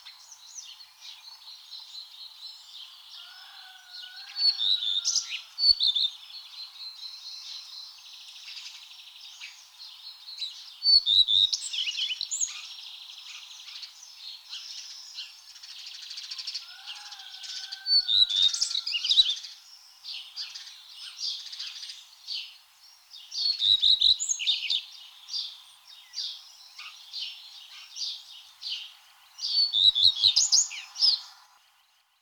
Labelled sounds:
Common Redstart (Phoenicurus phoenicurus)
- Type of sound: song